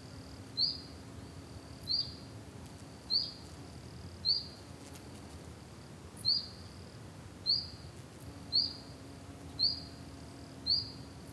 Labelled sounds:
Common Chiffchaff (Phylloscopus collybita)